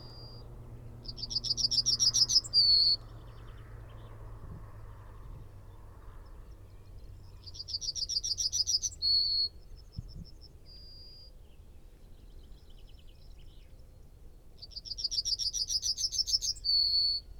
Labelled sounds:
Yellowhammer (Emberiza citrinella)
- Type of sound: song